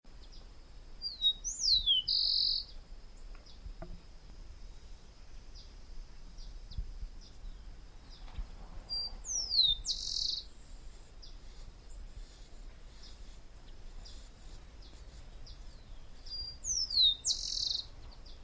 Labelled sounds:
Rufous-collared Sparrow (Zonotrichia capensis)
- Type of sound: song
- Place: Nor Yungas, La Paz Department, Bolivia
- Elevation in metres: 1296
- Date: 2011-11-05 17:20